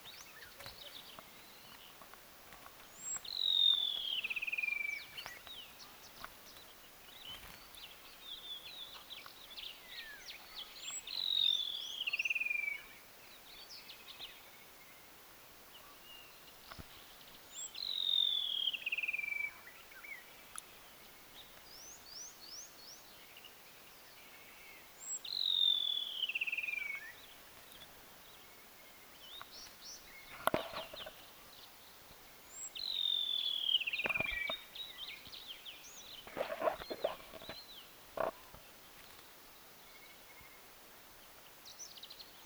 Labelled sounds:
African Rock Pipit (Anthus crenatus)
- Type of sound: song